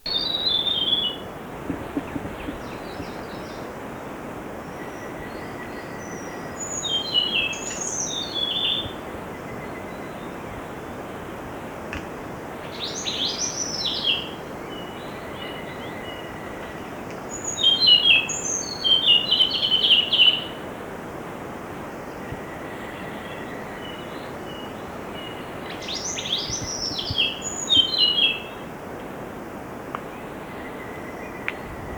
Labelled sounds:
Hainan Blue Flycatcher (Cyornis hainanus)
- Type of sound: song
- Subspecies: klossi
- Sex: male
- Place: Bach Ma National Park, Vietnam
- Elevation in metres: 1000
- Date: 2000-04-27
- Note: Taxon arguably shared under Hainan Blue Flycatcher Cyornis hainanus